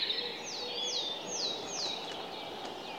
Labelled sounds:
Willow Tit (Poecile montanus)
- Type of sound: song
- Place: Royère-de-Vassivière, Creuse, Nouvelle-Aquitaine, France
- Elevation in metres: 650
- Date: 2020-05-31 06:30